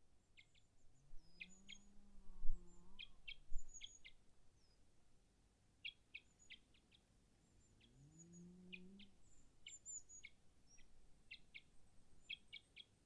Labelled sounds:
Red Crossbill (Loxia curvirostra)